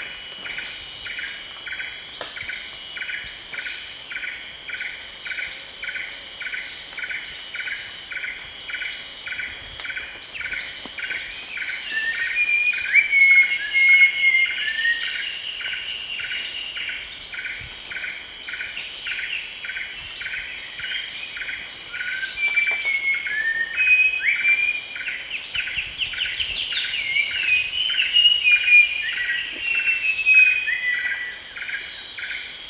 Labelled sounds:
Rufous-crowned Babbler (Malacopteron magnum)